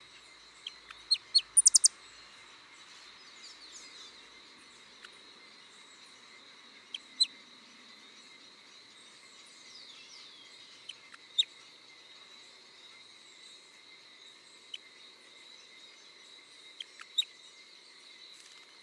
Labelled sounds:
Shiny Cowbird (Molothrus bonariensis)
- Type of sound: call
- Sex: male
- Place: Castries, St Lucia
- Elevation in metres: 20
- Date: 2005-07-06 06:30
- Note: quiet calls male